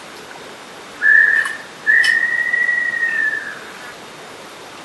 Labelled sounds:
Small-billed Tinamou (Crypturellus parvirostris)
- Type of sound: song
- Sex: female
- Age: adult
- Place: Botumirim, Minas Gerais, Brazil
- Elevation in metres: 950
- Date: 2020-01-13 17:25